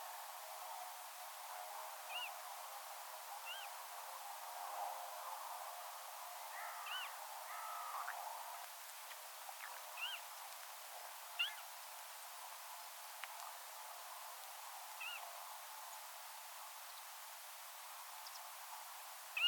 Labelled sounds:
Western Marsh Harrier (Circus aeruginosus)
- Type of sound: flight call